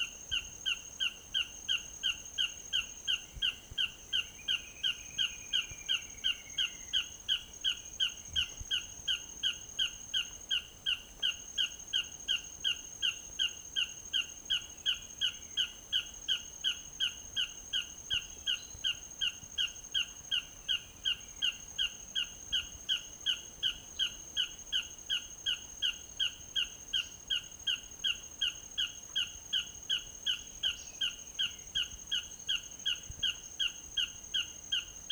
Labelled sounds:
Choco Tapaculo (Scytalopus chocoensis)
- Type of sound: song